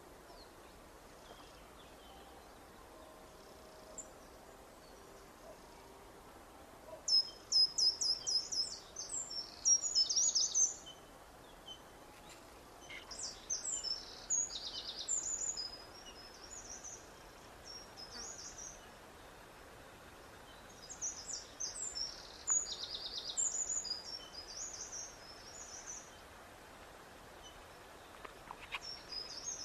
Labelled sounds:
Short-toed Treecreeper (Certhia brachydactyla)